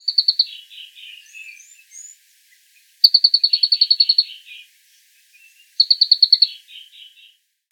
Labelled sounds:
Bar-throated Apalis (Apalis thoracica)
- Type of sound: duet
- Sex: female, male
- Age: adult
- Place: City of Matlosana (near Hartbeesfontein), Southern DC, North West, South Africa
- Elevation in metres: 1400
- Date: 2021-04-23 11:30
- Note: Birds calling from farm garden